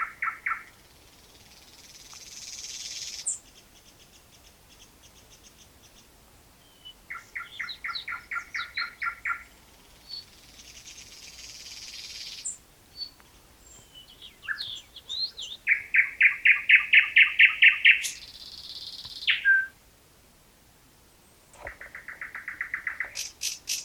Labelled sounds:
Thrush Nightingale (Luscinia luscinia)
- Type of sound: song